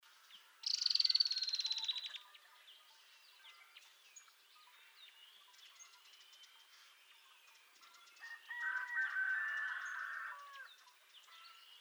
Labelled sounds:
White-striped Woodcreeper (Lepidocolaptes leucogaster)
- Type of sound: song
- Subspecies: umbrosus
- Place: Rancho Santa Barbara, Sonora, Mexico
- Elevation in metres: 1300
- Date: 2016-03-22 06:17